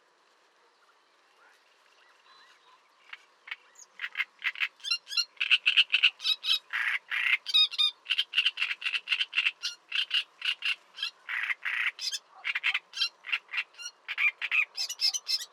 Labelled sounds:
Great Reed Warbler (Acrocephalus arundinaceus)
- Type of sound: song